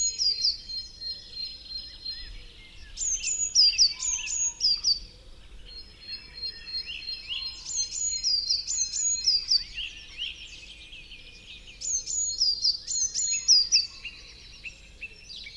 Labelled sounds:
Eurasian Blue Tit (Cyanistes caeruleus)
- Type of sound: call